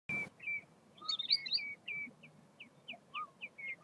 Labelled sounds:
Green Sandpiper (Tringa ochropus)
- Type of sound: flight call
- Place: Oder-Spree (near Storkow (Mark)), Brandenburg, Germany
- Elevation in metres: 40
- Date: 2019-04-10 05:09